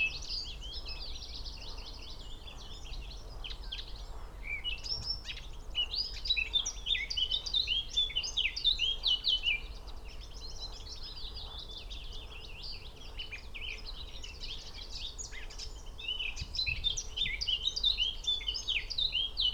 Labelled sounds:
Eurasian Blackcap (Sylvia atricapilla)
- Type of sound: song